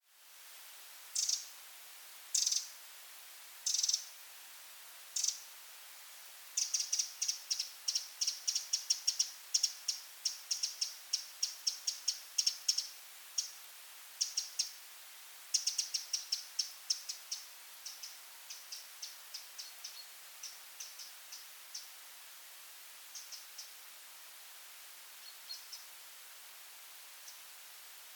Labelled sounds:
Eurasian Wren (Troglodytes troglodytes)
- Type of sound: alarm call, call
- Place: Genova, Città Metropolitana di Genova, Liguria, Italy
- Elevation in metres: 440
- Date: 2020-12-07 07:58